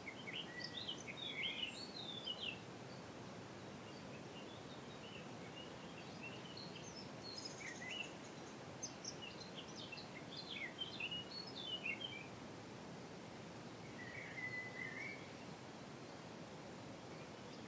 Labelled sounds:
Eurasian Blackcap (Sylvia atricapilla)